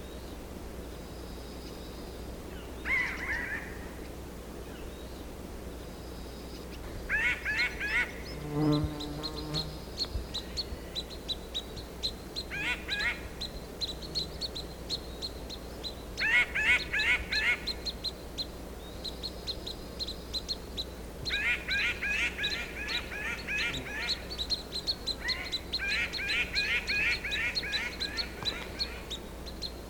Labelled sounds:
Pinyon Jay (Gymnorhinus cyanocephalus)
- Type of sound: call